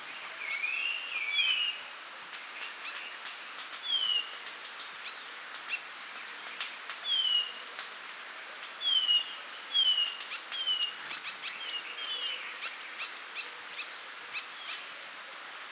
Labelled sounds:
Blue-naped Chlorophonia (Chlorophonia cyanea)
- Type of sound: call
- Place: Rio São Gonçalo, Parati, Rio de Janeiro, Brazil
- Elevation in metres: 15
- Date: 2022-07-24 14:10
- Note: DCB 851-9